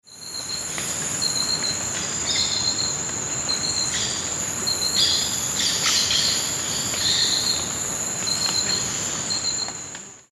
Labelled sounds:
Rose-faced Parrot (Pyrilia pulchra)
- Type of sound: flight call
- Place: Esmeraldas: right bank Rio Santiago, above Estero Pote 7 km E Playa de Oro, Ecuador
- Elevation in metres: 150
- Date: 1999-10-18 8:10